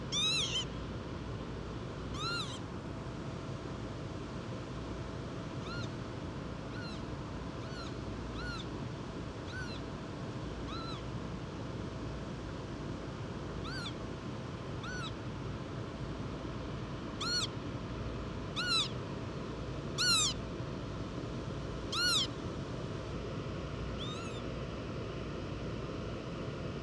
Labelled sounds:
Northern Lapwing (Vanellus vanellus)
- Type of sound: call
- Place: Yuanchang Township, Taiwan
- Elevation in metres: 10
- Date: 2021-02-16 22:00